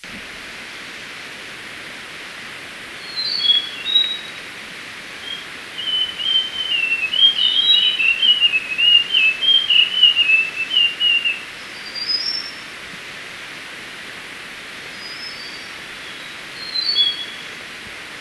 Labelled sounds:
Blue-fronted Blue Flycatcher (Cyornis hoevelli)
- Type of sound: song
- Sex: male
- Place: Lore Lindu National Park, Sulawesi, Indonesia
- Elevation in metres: 1900
- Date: 1997-08-08
- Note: Low-frequency filtered